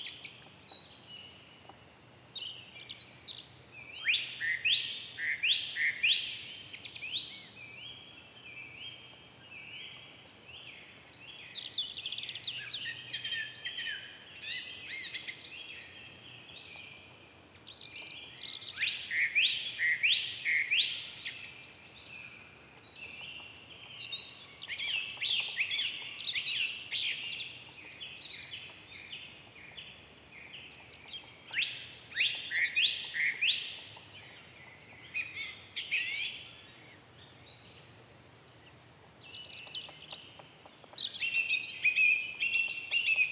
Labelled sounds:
Song Thrush (Turdus philomelos)
- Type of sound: song